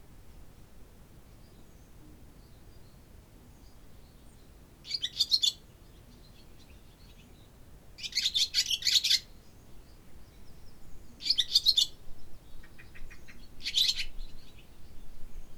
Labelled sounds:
Barn Swallow (Hirundo rustica)
- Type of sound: call